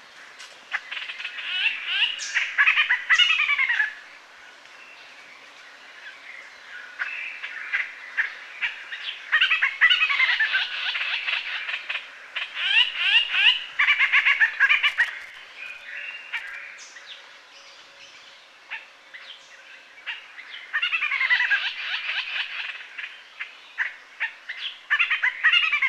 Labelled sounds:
Grey-olive Greenbul (Phyllastrephus cerviniventris)
- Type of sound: song